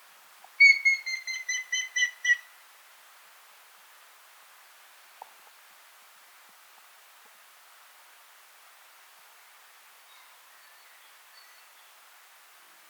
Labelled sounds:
Grey-headed Woodpecker (Picus canus)
- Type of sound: song